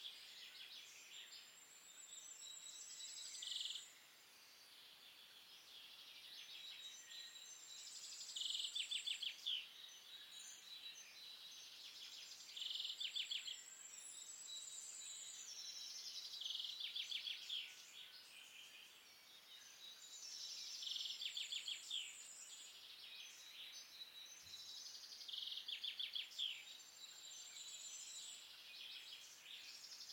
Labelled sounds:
Common Firecrest (Regulus ignicapilla)
- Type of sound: song
- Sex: male
- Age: adult
- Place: Rebigue, Haute-Garonne, Occitanie, France
- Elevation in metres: 280
- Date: 2020-04-25 06:00